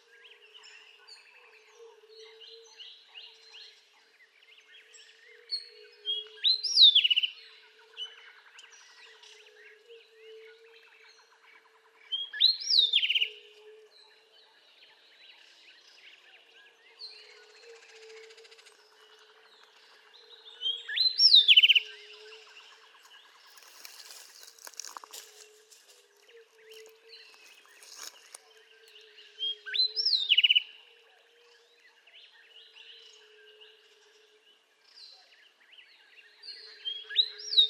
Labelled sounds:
Happy Wren (Pheugopedius felix)